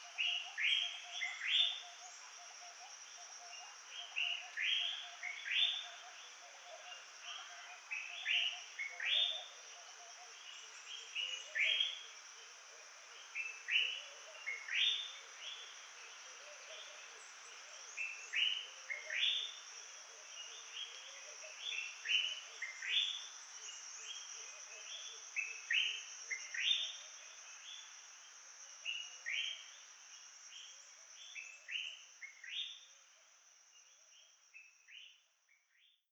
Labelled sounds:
Common Bulbul (Pycnonotus barbatus)
- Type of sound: song